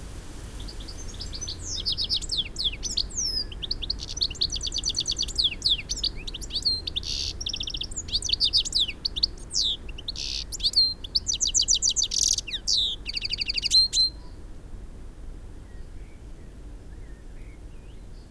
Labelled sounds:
European Goldfinch (Carduelis carduelis)
- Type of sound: call, flight call, song
- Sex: male
- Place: Ryedale District (near Helperthorpe), North Yorkshire, England, United Kingdom
- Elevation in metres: 80
- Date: 2012-04-23 07:40
- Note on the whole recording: Goldfinch song ... not filtered ... parabolic